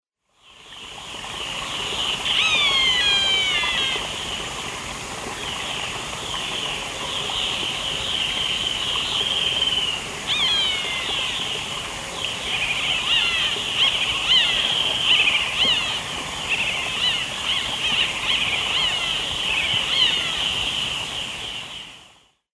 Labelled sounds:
Slender-billed Kite (Helicolestes hamatus)
- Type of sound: call
- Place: Orellana: 'Maxus' road km 37 (27 km SSE Pompeya), Ecuador
- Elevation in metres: 275
- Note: Moore et al. 2013: Bird Sounds of Ecuador DVD 3 soaring birds